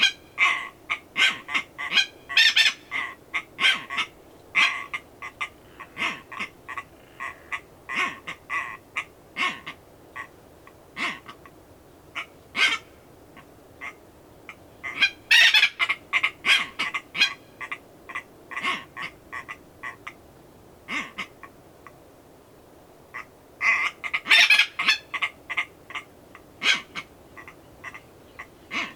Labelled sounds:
Red-tailed Tropicbird (Phaethon rubricauda)
- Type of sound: call